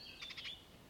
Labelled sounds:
Icterine Warbler (Hippolais icterina)
- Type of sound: call
- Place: Gmina Bojanowo (near Gościejewice), Powiat rawicki, Wielkopolskie, Poland
- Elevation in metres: 100
- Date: 2021-06-21 07:32
- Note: Small mixed wood patch in farmland. Recorder Zoom H1n. No edit